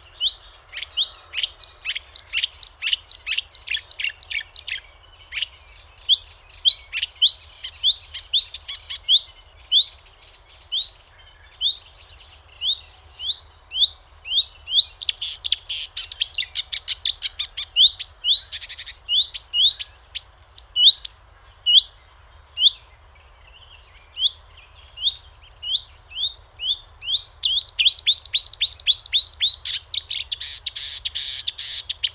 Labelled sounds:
Marsh Warbler (Acrocephalus palustris)
- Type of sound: song